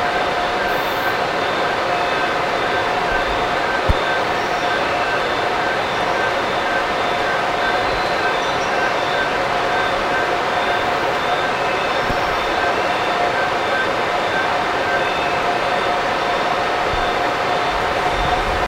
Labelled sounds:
Cloud-forest Pygmy Owl (Glaucidium nubicola)
- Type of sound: song